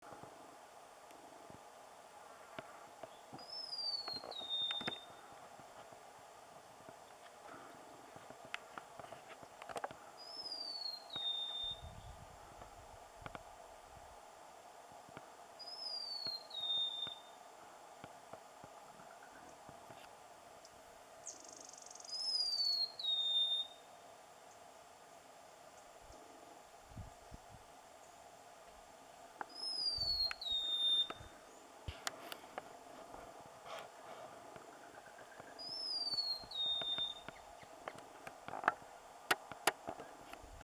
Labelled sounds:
Buff-breasted Mountain Tanager (Dubusia taeniata)
- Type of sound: call
- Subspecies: taeniata
- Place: Murillo, Tolima, Colombia
- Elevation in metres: 3000
- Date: 2014-11-18 08:00